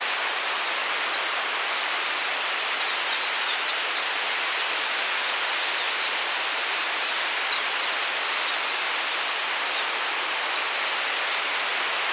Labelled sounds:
Chestnut-flanked White-eye (Zosterops erythropleurus)
- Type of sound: call
- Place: Lulang, Xizang, China
- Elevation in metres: 2900
- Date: 2014-07-15 09:30
- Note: From a small group moving through the mid canopy